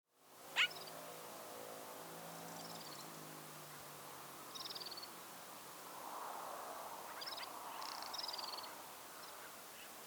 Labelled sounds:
White-winged Grosbeak (Mycerobas carnipes)
- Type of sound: call
- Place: Ziarat, Golestan Province, Iran
- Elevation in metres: 2400
- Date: 2022-04-27 09:10